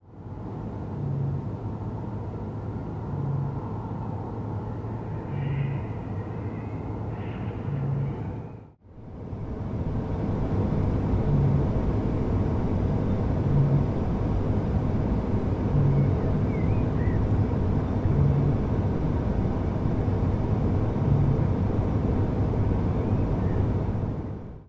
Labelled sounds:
Eurasian Bittern (Botaurus stellaris)
- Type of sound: song
- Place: Kisa Kulla (near Kisa), Kinda Municipality, Östergötlands län, Sweden
- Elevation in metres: 130
- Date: 2022-04-19 02:00
- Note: Spliced 30 min apart